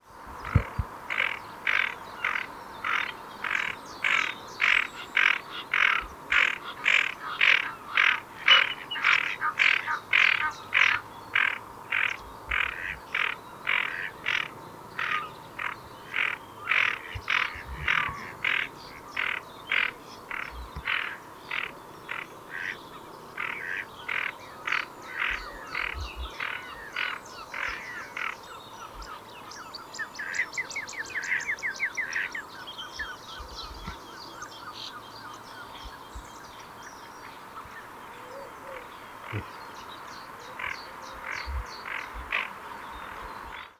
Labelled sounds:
Tufted Duck (Aythya fuligula)
- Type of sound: alarm call, call
- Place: King's Lynn and West Norfolk District (near Bawsey), Norfolk, England, United Kingdom
- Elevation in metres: 10
- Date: 2023-04-16 10:00